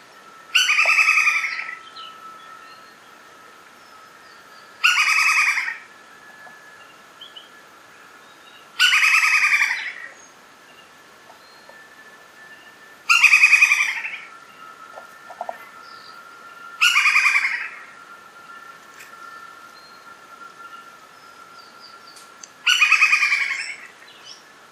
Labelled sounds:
Lineated Woodpecker (Dryocopus lineatus)
- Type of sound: call, song
- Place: Reserva Biológica de Pedra Talhada, Quebrangulo, Alagoas, Brazil
- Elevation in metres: 600
- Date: 2022-01-10 12:00